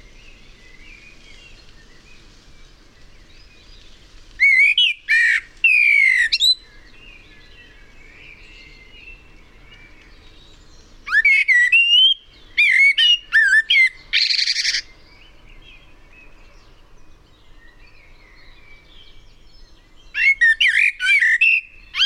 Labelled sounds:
Common Blackbird (Turdus merula)
- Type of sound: song